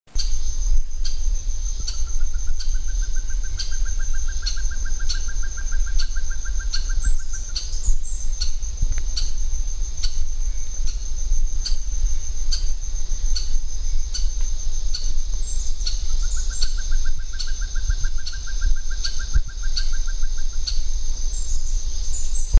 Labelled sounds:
Pacific Pygmy Owl (Glaucidium peruanum)
- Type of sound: song
- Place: Ayampe, Manabi, Ecuador
- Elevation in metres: 50
- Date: 2003-11-04 16:00